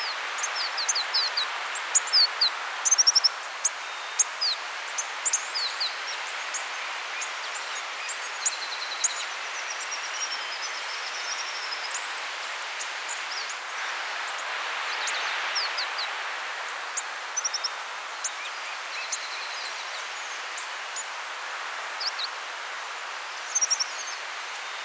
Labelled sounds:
Red-hooded Tanager (Piranga rubriceps)
- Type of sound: call
- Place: Guango Lodge, Napo, Ecuador
- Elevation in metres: 2700
- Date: 2019-11-03 00:00
- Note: Noice remaining is the river on the background, birds were high up against the slope